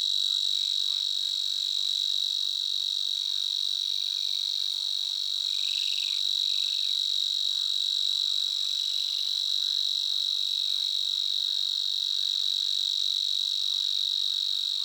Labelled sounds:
Savi's Warbler (Locustella luscinioides)
- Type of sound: song